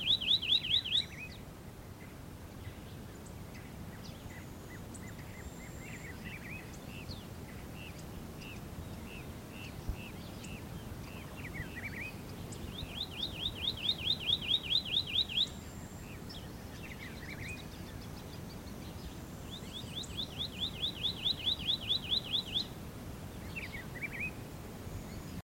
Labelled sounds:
Scrub Greenlet (Hylophilus flavipes)
- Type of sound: song